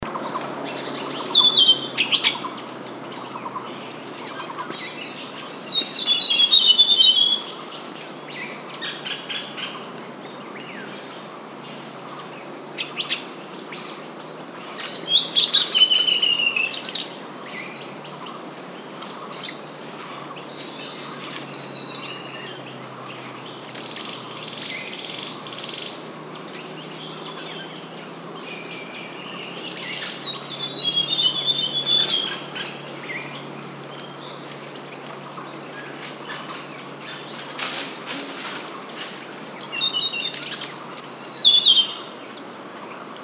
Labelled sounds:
Hainan Blue Flycatcher (Cyornis hainanus)
- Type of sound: song
- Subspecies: klossi
- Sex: male
- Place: Deo Nui San Pass, Di Linh, Vietnam
- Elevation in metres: 1200
- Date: 2014-03-14 14:07
- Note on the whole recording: Same male as on XC175294, XC175295